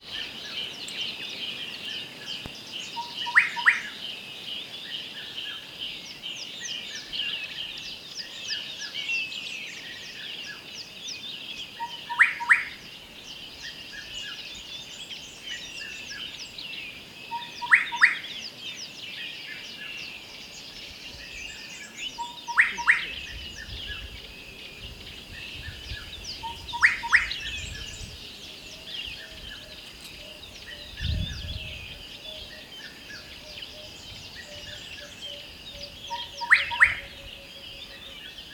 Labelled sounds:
Gorgeous Bushshrike (Telophorus viridis)
- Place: Umfolozi park, Mdindini camp, KwaZulu-Natal, South Africa
- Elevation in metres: 300
- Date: 2020-11-27 06:30
- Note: Some wind noise